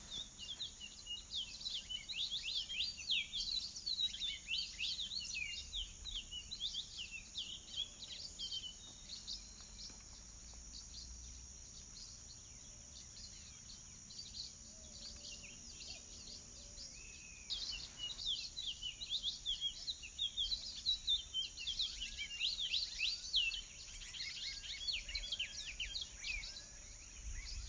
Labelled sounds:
Large-billed Seed Finch (Sporophila crassirostris)
- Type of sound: call
- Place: Bioparque Mariposario Bonita Farm, Dosquebradas, Risaralda, Colombia
- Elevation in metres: 1400
- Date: 2019-04-14 08:00